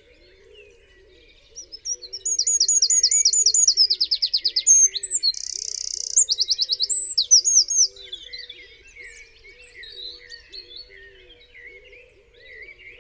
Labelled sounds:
Eurasian Wren (Troglodytes troglodytes)
- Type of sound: song